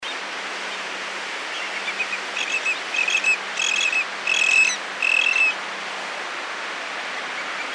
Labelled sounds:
Willet (Tringa semipalmata)
- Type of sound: call
- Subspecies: inornata
- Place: East Jetty, Cameron Par., LA, United States
- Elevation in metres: 0
- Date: 2013-11-18 16:00